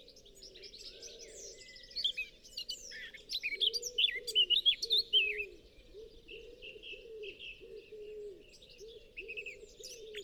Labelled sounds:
Eurasian Blackcap (Sylvia atricapilla)
- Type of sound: song